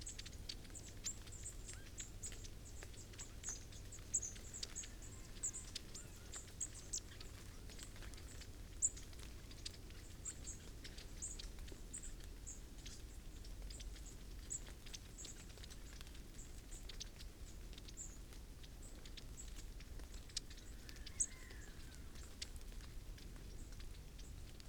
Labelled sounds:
Long-tailed Tit (Aegithalos caudatus)
- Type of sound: call